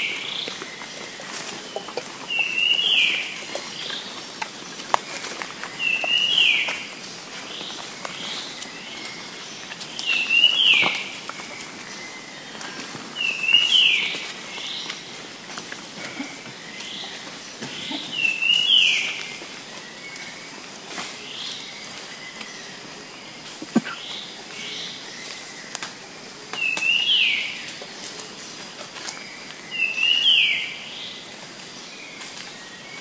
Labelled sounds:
Puff-throated Babbler (Pellorneum ruficeps)
- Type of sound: song